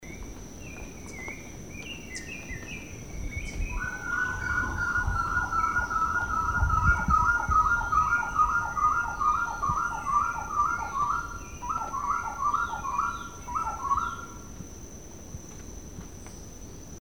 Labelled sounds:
Rufous-fronted Wood Quail (Odontophorus erythrops)
- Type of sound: song
- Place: Ecuador 2.7km E Alto Tambo, Esmeraldas, Ecuador
- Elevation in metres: 890
- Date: 1997-07-30 07:20